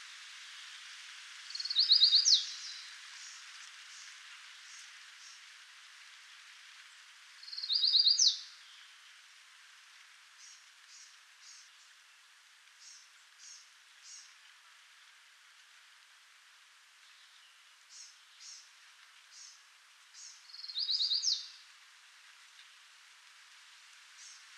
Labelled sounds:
Colima Warbler (Leiothlypis crissalis)
- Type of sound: song